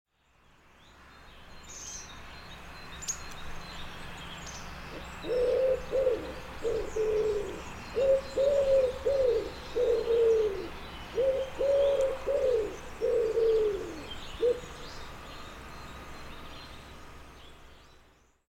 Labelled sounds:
Common Wood Pigeon (Columba palumbus)
- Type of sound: call, song
- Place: Delta de la Dranse, Haute-Savoie, France
- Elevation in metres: 380
- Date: 2013-05-02